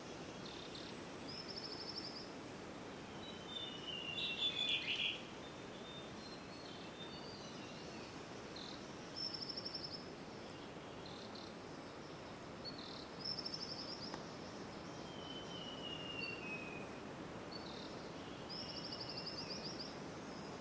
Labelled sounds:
Little Pied Flycatcher (Ficedula westermanni)
- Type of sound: call, song
- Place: Zhipu village, Phek, Nagaland, India
- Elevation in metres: 1600
- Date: 2016-04-11 05:23
- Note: Recorded at Zhipu community forest